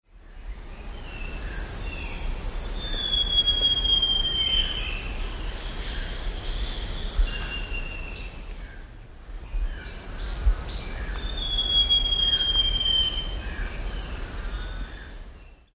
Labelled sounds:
Great Jacamar (Jacamerops aureus)
- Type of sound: call
- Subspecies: penardi
- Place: Esmeraldas: Playa de Oro, village and vicinity, Río Santiago, Ecuador
- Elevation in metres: 300
- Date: 1997-09-17